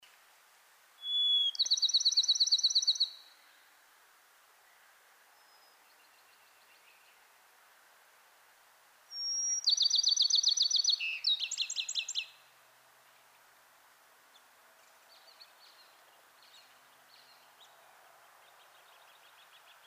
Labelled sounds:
Bachman's Sparrow (Peucaea aestivalis)
- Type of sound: song
- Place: White Oak (near Newport), Carteret County, North Carolina, United States
- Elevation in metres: 10
- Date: 2021-04-05 07:38